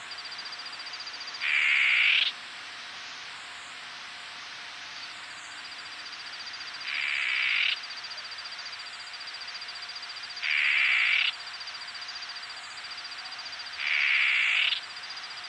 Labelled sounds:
Rufous-capped Antshrike (Thamnophilus ruficapillus)
- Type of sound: alarm call